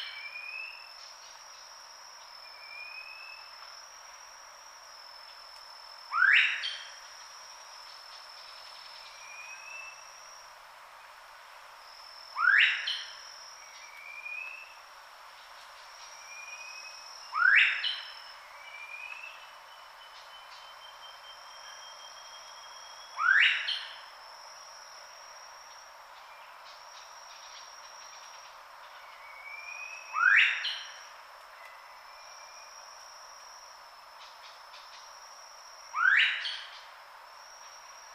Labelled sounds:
Whistling Fruit Dove (Ptilinopus layardi)
- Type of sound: song